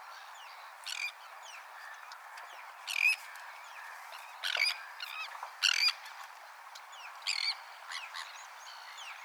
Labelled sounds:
Sandwich Tern (Thalasseus sandvicensis)
- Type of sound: call, flight call
- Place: Île aux Moutons, Fouesnant, France
- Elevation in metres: 0
- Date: 2023-05-28 18:00
- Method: in the hand